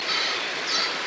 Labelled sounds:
Common Pheasant (Phasianus colchicus)
- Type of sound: call
- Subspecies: zerafschanicus
- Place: Жомбой, Jomboy tumani, Samarqand viloyati, Uzbekistan
- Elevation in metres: 700
- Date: 2006-05-01